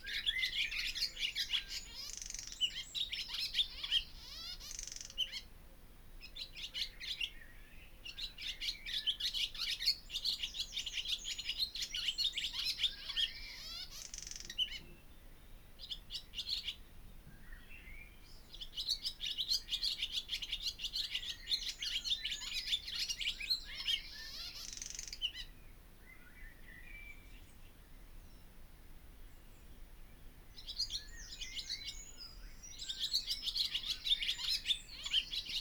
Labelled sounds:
Barn Swallow (Hirundo rustica)
- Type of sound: song